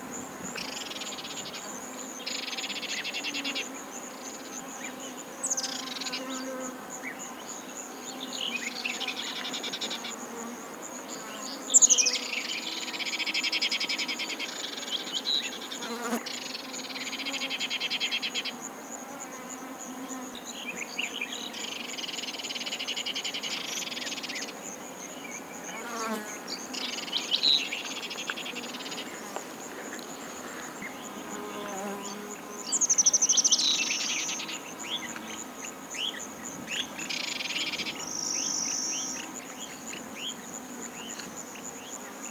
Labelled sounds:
Sombre Tit (Poecile lugubris)
- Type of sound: alarm call